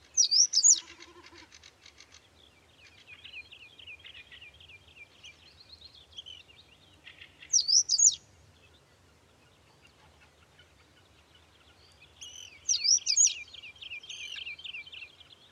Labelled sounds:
Citrine Wagtail (Motacilla citreola)
- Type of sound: song